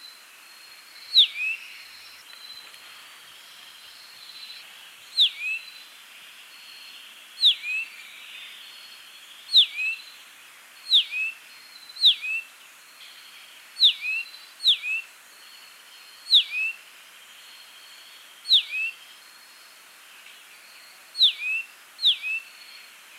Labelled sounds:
Sombre Hummingbird (Eupetomena cirrochloris)
- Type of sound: dawn song